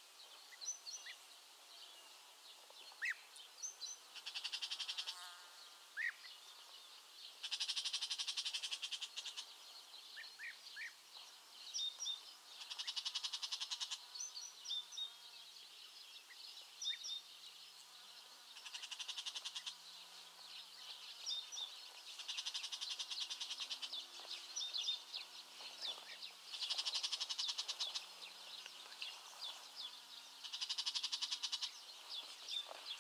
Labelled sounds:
Woodchat Shrike (Lanius senator)